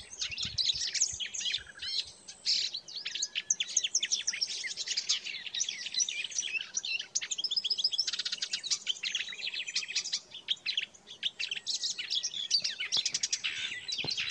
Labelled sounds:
Marsh Warbler (Acrocephalus palustris)